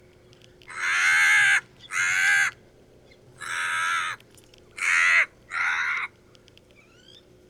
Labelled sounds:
House Crow (Corvus splendens)
- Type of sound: call
- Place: Quriyat, Muscat Governorate, Oman
- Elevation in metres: 10
- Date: 2018-11-10 09:25